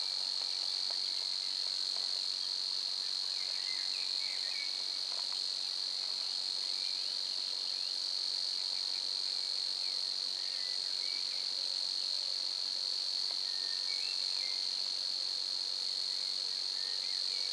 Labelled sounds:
Savi's Warbler (Locustella luscinioides)